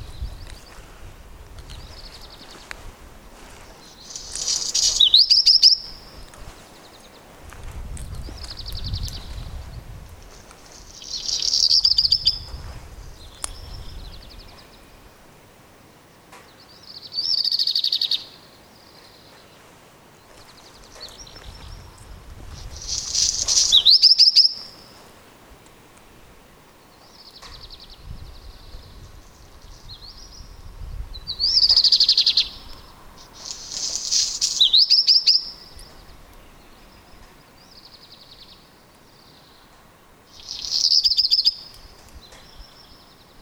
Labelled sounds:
Black Redstart (Phoenicurus ochruros)
- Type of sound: song